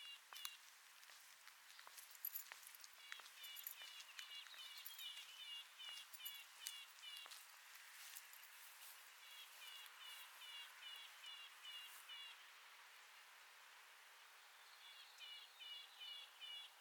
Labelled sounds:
Red-breasted Nuthatch (Sitta canadensis)